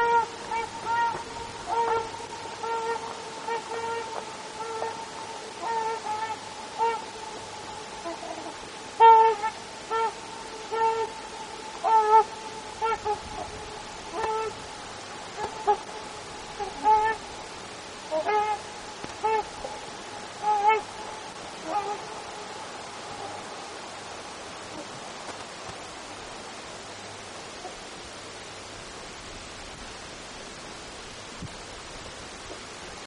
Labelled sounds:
Trumpeter Swan (Cygnus buccinator)
- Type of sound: flight call